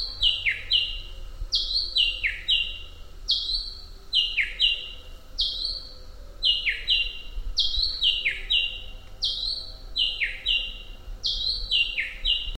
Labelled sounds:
Sulawesi Drongo (Dicrurus montanus)